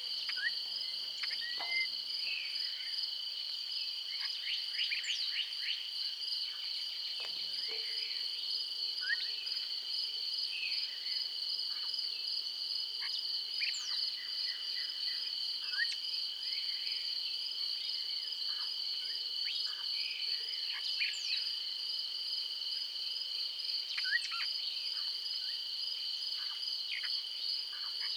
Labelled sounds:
Hooded Oriole (Icterus cucullatus)